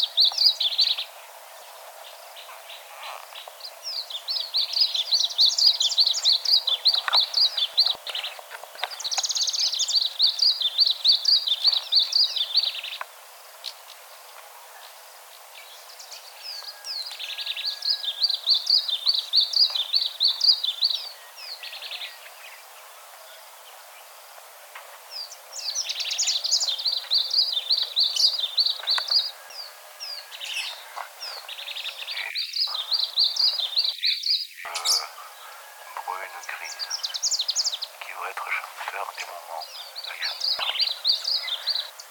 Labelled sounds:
Red-faced Crombec (Sylvietta whytii)
- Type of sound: song